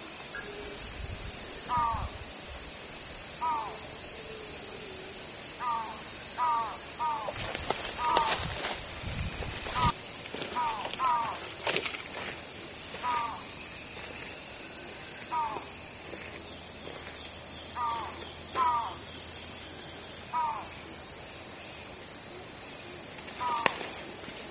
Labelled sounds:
Broad-billed Motmot (Electron platyrhynchum)